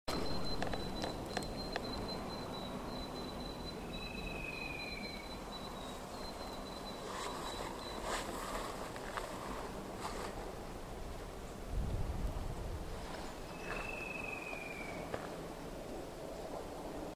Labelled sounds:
Fan-tailed Cuckoo (Cacomantis flabelliformis)
- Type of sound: song
- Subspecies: excitus
- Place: 7 corners, near Tari Gap, Southern Highlands, Papua New Guinea
- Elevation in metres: 2700
- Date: 2013-07-14 09:30